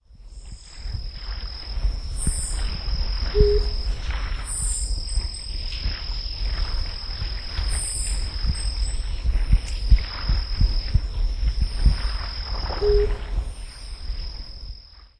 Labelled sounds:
Amethyst Brown Dove (Phapitreron amethystinus)
- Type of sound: call
- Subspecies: amethystinus
- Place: Mount Apo, Davao City, Davao del Sur, Davao Region, Philippines
- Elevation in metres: 1500
- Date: 2014-03-03 08:30